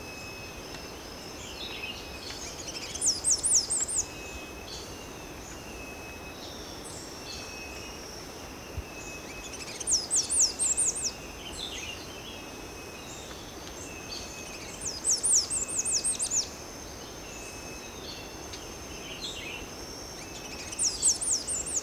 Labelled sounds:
Bananaquit (Coereba flaveola)